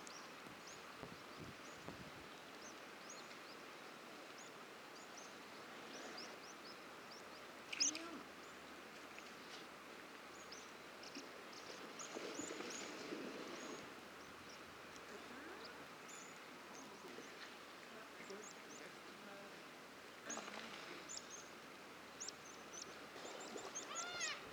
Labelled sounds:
European Rock Pipit (Anthus petrosus)